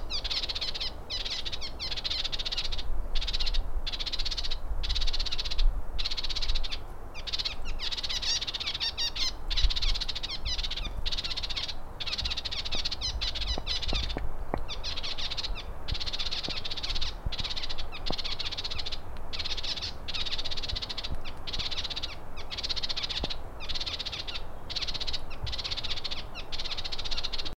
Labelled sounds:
Yunnan Nuthatch (Sitta yunnanensis)
- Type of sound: call